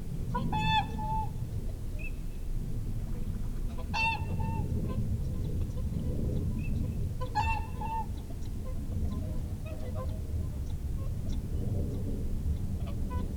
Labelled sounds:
Whooper Swan (Cygnus cygnus)